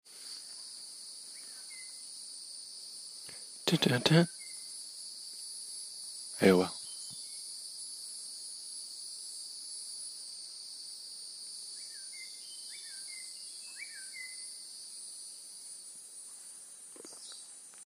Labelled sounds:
Grey-breasted Wood Wren (Henicorhina leucophrys)
- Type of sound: call, song
- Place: AOL, La Fortuna, San Carlos, Alajuela, Costa Rica
- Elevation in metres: 600
- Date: 2016-03-31 14:00